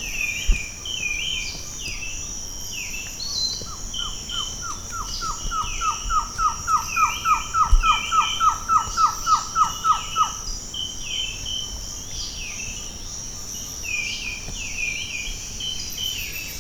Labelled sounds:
Green-backed Trogon (Trogon viridis)
- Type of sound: song